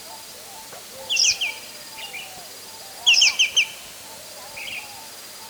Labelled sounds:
Common Greenshank (Tringa nebularia)
- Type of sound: call
- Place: Chitwan (near Bharatpur), Narayani, Central Development Region, Nepal
- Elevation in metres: 190
- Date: 1987-01-11 11:00
- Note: One flying along canal in open sal forest